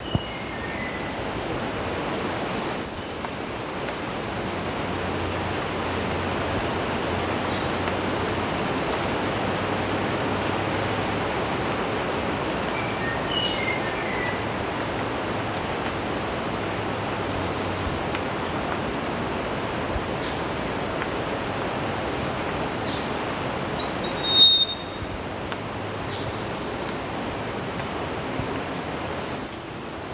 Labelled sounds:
Slaty-backed Jungle Flycatcher (Vauriella goodfellowi)
- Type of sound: song
- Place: Mount Kitanglad Range Natural Park (near Malaybalay City), Bukidnon, Northern Mindanao, Philippines
- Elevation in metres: 1700
- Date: 1997-02-05 06:30
- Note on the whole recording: Forest dweller. Should be easy to figure out